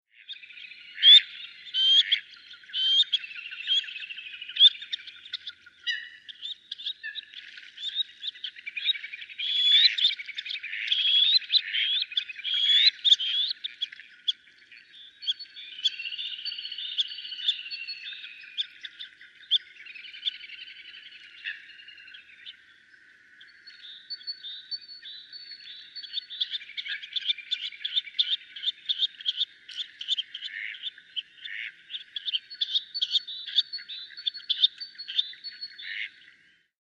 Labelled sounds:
Black-necked Grebe (Podiceps nigricollis)
- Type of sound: call
- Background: Koolmees)
- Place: Smientenplas, Kallo, Oost-Vlaanderen, Belgium
- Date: 2008-05-03 12:55